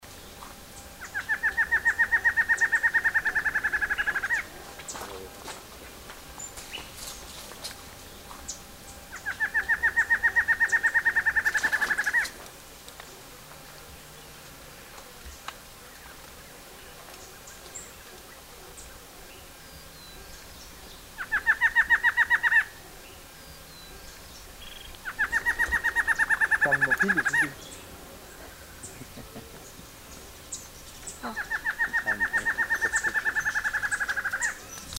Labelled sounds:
Barred Antshrike (Thamnophilus doliatus)
- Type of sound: song
- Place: La Ensenada, Costa Rica
- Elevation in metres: 10
- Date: 2014-01-16 08:30